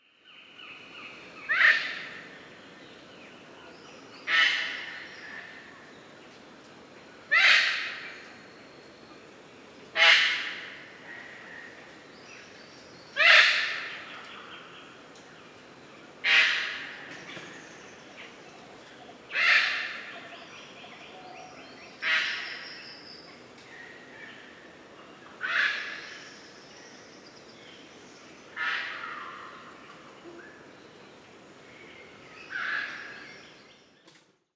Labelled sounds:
Eclectus Parrot (Eclectus roratus)
- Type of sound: call
- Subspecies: macgillivrayi
- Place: Old Coen Track, Iron Range National Park, Queensland, Australia
- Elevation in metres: 40
- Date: 2018-08-27 08:30